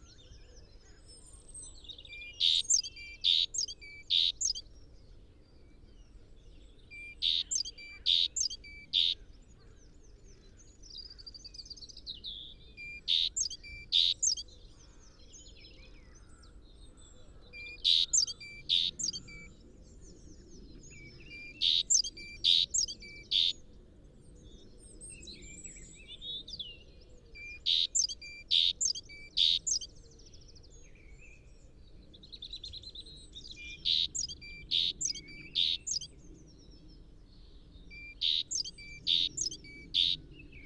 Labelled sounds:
Great Tit (Parus major)